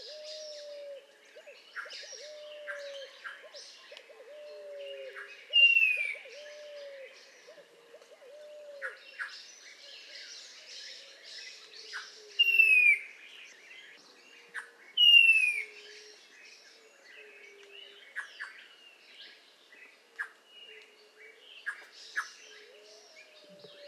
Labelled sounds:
Red-billed Pigeon (Patagioenas flavirostris)
- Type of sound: song